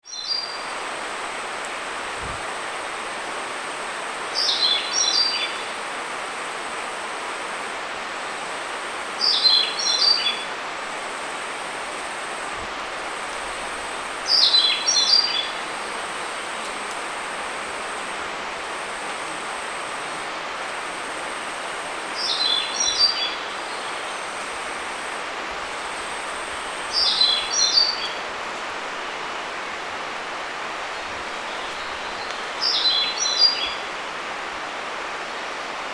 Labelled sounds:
Black-headed Nightingale-Thrush (Catharus mexicanus)
- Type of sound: song
- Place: Cusuco National Park, Honduras
- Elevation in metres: 1600
- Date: 2016-06-20 09:50